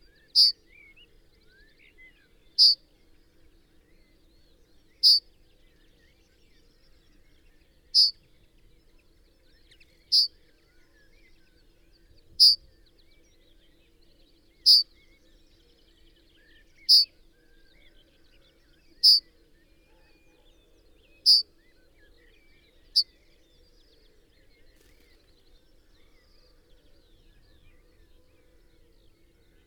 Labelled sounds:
Yellowhammer (Emberiza citrinella)